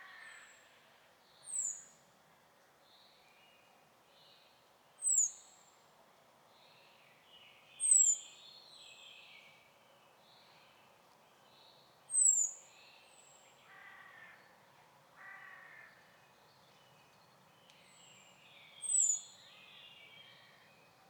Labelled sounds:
European Robin (Erithacus rubecula)
- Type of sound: alarm call